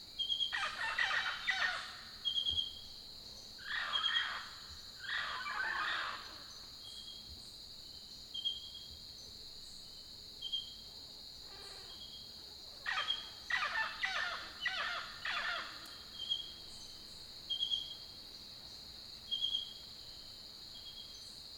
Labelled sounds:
Southern Mealy Amazon (Amazona farinosa)